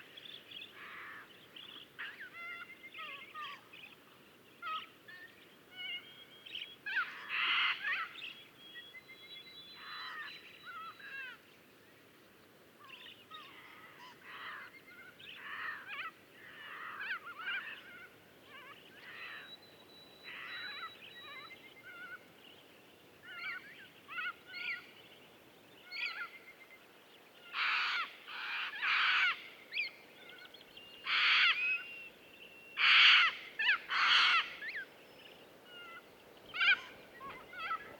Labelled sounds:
Little Corella (Cacatua sanguinea)
- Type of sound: call